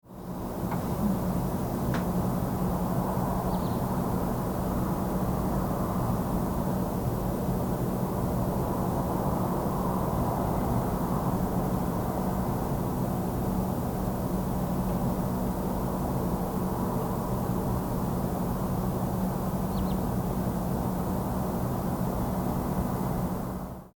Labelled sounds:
Wood Sandpiper (Tringa glareola)
- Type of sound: nocturnal flight call
- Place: Pihlajamäki, Helsinki, Uusimaa, Finland
- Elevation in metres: 40
- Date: 2020-08-11 01:07